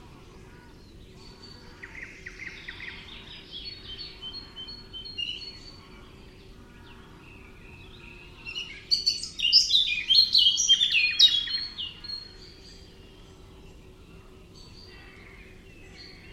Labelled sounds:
Eurasian Blackcap (Sylvia atricapilla)
- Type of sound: song